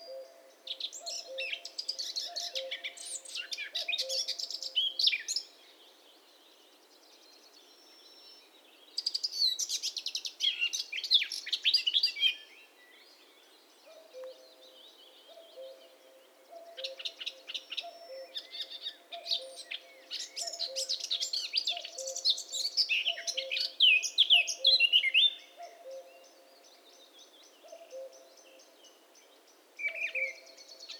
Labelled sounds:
Eurasian Blackcap (Sylvia atricapilla)
- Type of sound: song